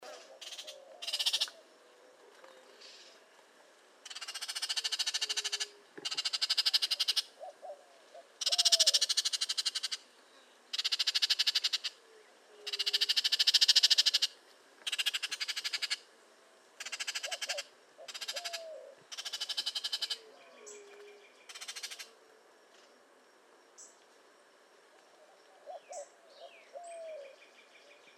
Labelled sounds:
Streak-backed Oriole (Icterus pustulatus)
- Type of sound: call
- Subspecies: microstictus
- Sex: female
- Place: Arroyo La Aduana, Álamos, Sonora, Mexico
- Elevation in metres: 500
- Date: 2018-07-23 08:19
- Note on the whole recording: the orioles (and other species) increasingly agitated about something or someone (me?)